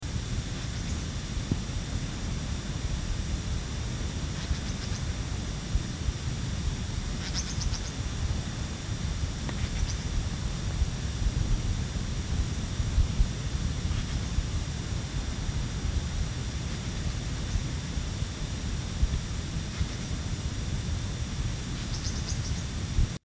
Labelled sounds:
Shiny Whistling Thrush (Myophonus melanurus)
- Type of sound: song
- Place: Mount Kerinci, West Sumatra, Sumatra, Indonesia
- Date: 1994-08-22